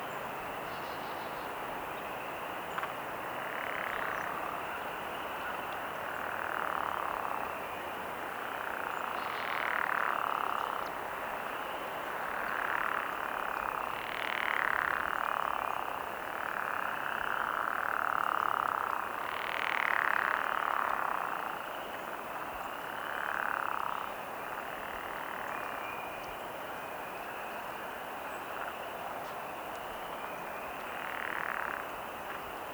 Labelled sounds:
Pickerel Frog (Lithobates palustris)
- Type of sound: advertisement call
- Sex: male
- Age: adult
- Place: GWNF, Bealer's Ferry Pond, Page County, Virginia, United States
- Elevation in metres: 200
- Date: 2024-03-28 11:32